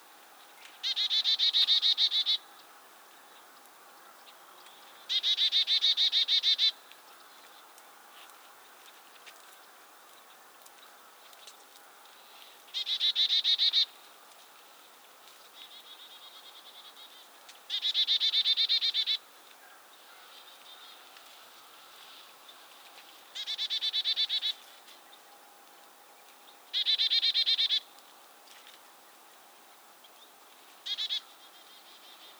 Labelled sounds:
Carolina Chickadee (Poecile carolinensis)
- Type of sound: call
- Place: Delaware City, New Castle County, Delaware, United States
- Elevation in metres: 0
- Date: 2016-10-29 09:26